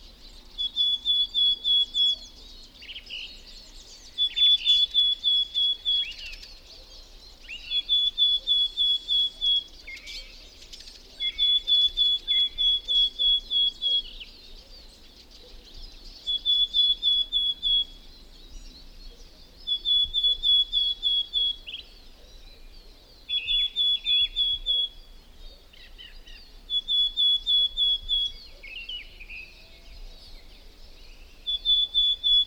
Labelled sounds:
Willow Tit (Poecile montanus)
- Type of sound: song